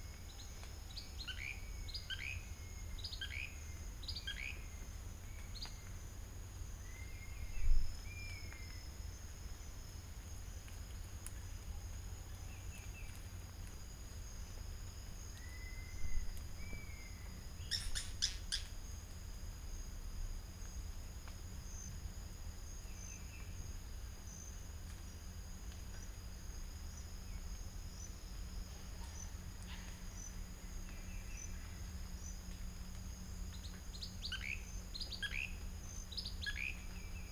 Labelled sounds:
Blue-crowned Manakin (Lepidothrix coronata)
- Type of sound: song